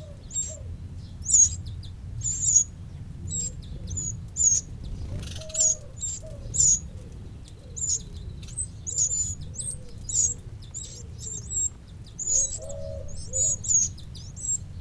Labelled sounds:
Eurasian Wren (Troglodytes troglodytes)
- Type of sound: call